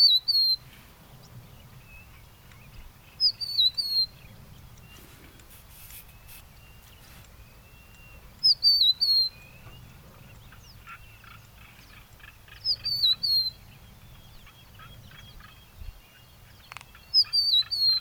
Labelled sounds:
Rufous-naped Lark (Mirafra africana)
- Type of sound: song